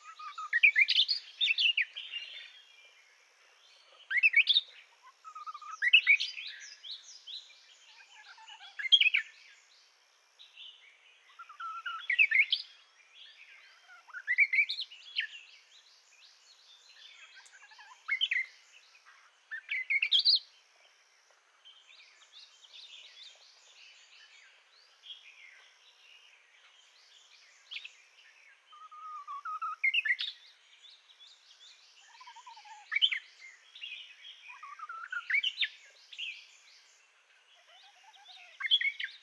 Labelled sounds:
Manchurian Bush Warbler (Horornis canturians)
- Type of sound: song